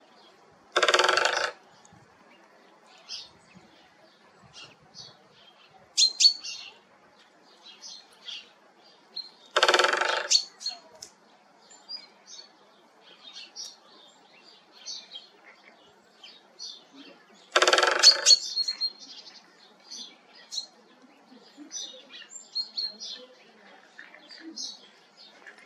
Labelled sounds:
Great Spotted Woodpecker (Dendrocopos major)
- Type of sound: drumming
- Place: Reinach, Basel-Landschaft, Switzerland
- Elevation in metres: 360
- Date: 2021-02-13 10:00